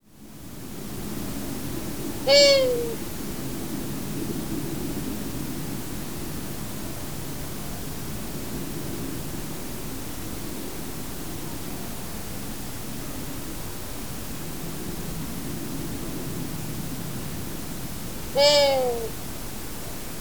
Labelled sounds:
Long-eared Owl (Asio otus)
- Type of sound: call
- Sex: female
- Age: adult
- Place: Gmina Walim (near Pieszyce), Dzierżoniów County, Lower Silesian Voivodeship, Poland
- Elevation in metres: 950
- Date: 2022-04-27 21:30